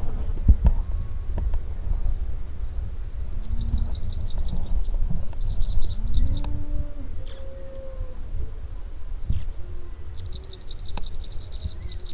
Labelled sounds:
Greater Yellow Finch (Sicalis auriventris)
- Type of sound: song